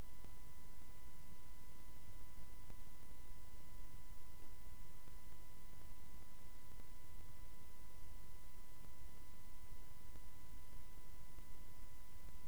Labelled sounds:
Chorthippus binotatus
- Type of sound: calling song
- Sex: male
- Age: adult
- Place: Gard, Mont Aigoual, 2013-08-29 loc.2, France
- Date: 2013-09-09 23:29
- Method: studio recording
- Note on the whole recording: unknown specimen